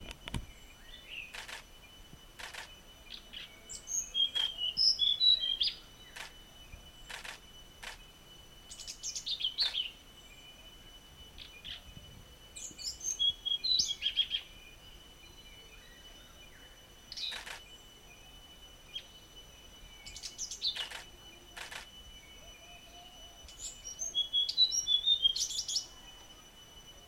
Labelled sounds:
Pale-chinned Blue Flycatcher (Cyornis poliogenys)
- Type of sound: song
- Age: adult
- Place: Nurbang Tea Garden, Darjeeling, West Bengal, India
- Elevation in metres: 550
- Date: 2020-11-08 10:00